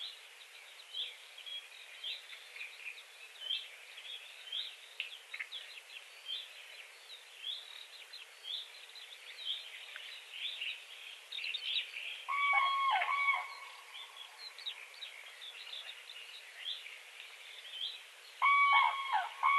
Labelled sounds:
Common Crane (Grus grus)